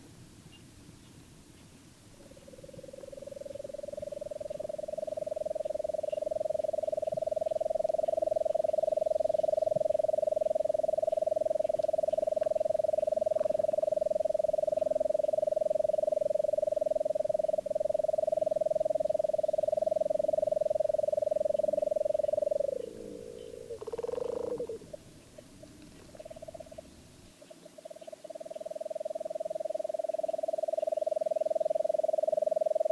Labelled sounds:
Lesser Nighthawk (Chordeiles acutipennis)